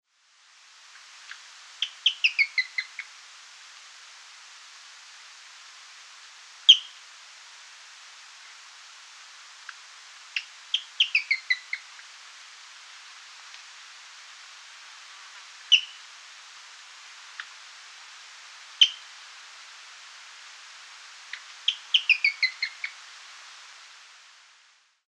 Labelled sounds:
Pearly-vented Tody-Tyrant (Hemitriccus margaritaceiventer)
- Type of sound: song
- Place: Est Puerto Valle, Ituzaingo, Corrientes, Argentina
- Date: 1989-09-02